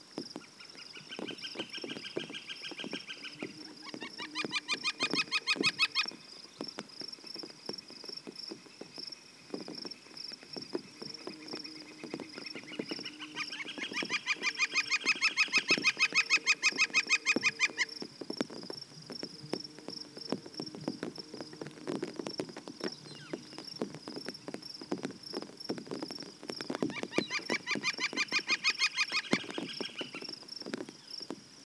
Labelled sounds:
Northern Flicker (Colaptes auratus)